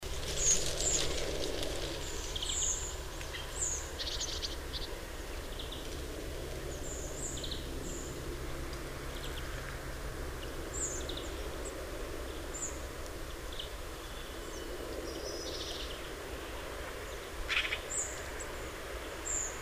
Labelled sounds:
Redwing (Turdus iliacus)
- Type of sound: flight call
- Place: Poland
- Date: 2012-11-04 15:00
- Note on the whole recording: flock of 42 birds taking off